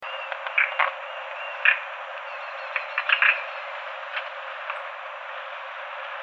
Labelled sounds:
Spot-crowned Barbet (Capito maculicoronatus)
- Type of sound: call
- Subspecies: rubrilateralis
- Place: Central Valle de Anchicaya, off Valle del Cauca, Colombia
- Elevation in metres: 1000
- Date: 2017-09-17 07:55